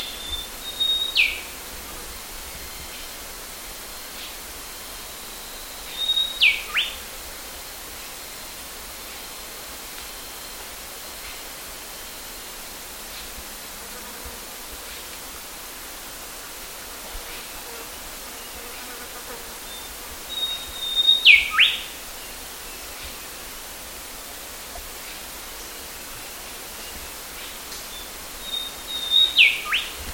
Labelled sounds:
Sulphur-vented Whistler (Pachycephala sulfuriventer)
- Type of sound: song
- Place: Lore Lindu National Park, Sulawesi, Indonesia
- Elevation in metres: 1900
- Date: 2014-09-10 09:30